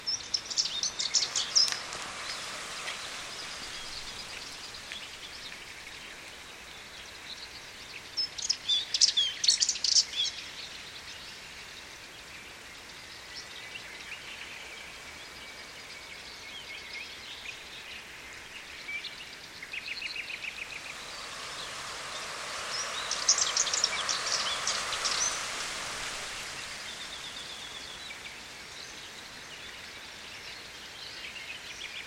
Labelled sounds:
Eastern Subalpine Warbler (Curruca cantillans)
- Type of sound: song
- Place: Forêt de Maures, Var, Provence-Alpes-Côte d'Azur, France
- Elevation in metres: 220
- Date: 2019-04-29 07:56
- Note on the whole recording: Sylvia Sp., but which one? Maquis with scattered oak trees